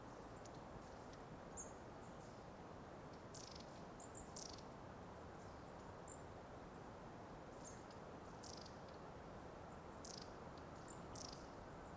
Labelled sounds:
Long-tailed Tit (Aegithalos caudatus)
- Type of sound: call, flight call
- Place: Gdańsk, Gdańsk, Pomorskie, Poland
- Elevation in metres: 0
- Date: 2022-01-18 11:50
- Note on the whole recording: Ash forest at large river mouth. Ca 30 birds foraging in one flock. Recorder Zoom H1n. No edit